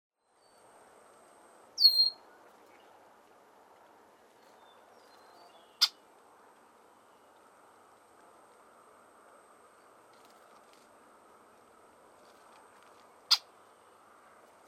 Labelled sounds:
Red-winged Blackbird (Agelaius phoeniceus)
- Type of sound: call, song
- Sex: male
- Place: Peacocks Pocket Road, Merritt Island National Wildlife Refuge, Florida, United States
- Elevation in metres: 0
- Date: 2014-06-03 09:43